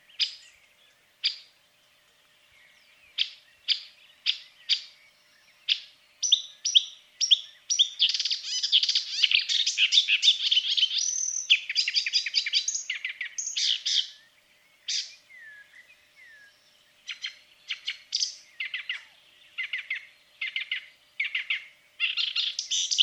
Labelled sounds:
Marsh Warbler (Acrocephalus palustris)
- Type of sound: song